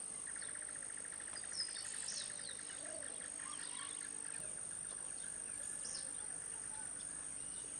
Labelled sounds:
Great Antshrike (Taraba major)
- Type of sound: song
- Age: adult
- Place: Lago de Firminópolis, Goiás, Brazil
- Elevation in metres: 650
- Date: 2024-02-12 8:23
- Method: in the hand